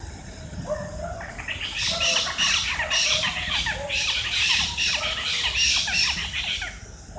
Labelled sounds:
Spotted Owlet (Athene brama)
- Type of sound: song
- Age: adult
- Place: Thailavaram, Kanchipuram, Tamil Nadu, India
- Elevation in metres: 50
- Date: 2017-08-16 00:00